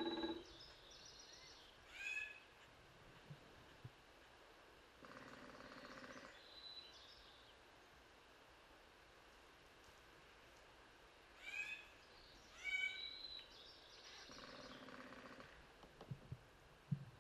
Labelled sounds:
Acorn Woodpecker (Melanerpes formicivorus)